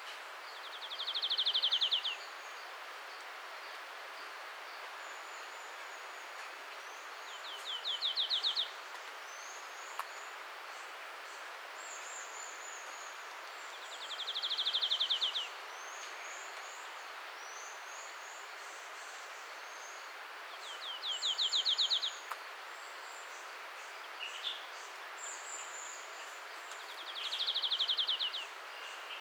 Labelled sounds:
Rand's Warbler (Randia pseudozosterops)
- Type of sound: song